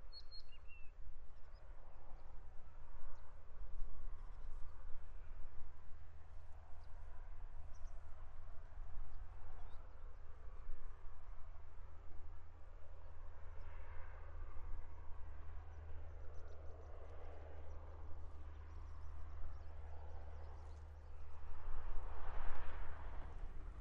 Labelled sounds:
White-browed Tit (Poecile superciliosus)
- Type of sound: song